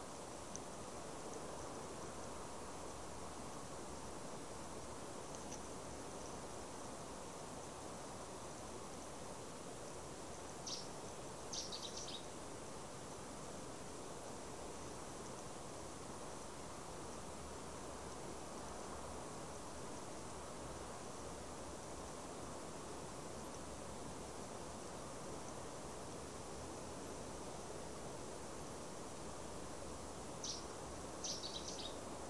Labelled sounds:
Cetti's Warbler (Cettia cetti)
- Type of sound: song